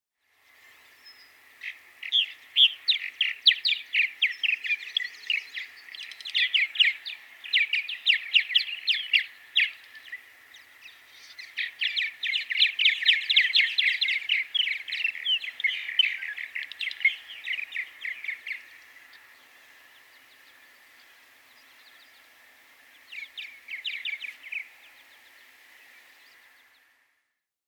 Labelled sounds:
Purple Martin (Progne subis)
- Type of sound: call, flight call
- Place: Montezuma NWR, New York, United States
- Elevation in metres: 120
- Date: 2012-05-12 12:19